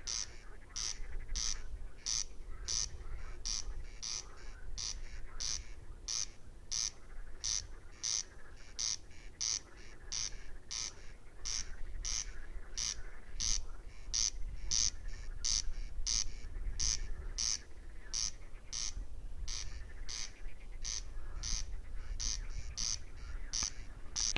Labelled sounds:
Corn Crake (Crex crex)
- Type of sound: song